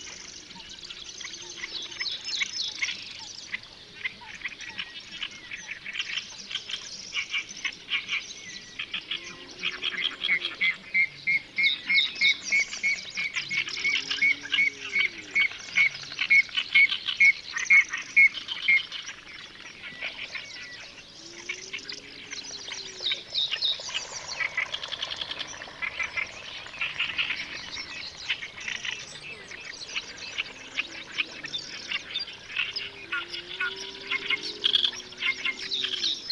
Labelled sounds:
Brown-cheeked Rail (Rallus indicus)
- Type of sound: song